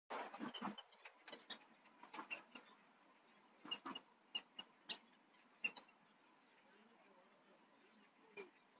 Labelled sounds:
Water Rail (Rallus aquaticus)
- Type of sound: call
- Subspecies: korejewi
- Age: adult
- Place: Qing Dao Shi, Shan Dong Sheng, China
- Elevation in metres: 0
- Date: 2021-03-04 08:30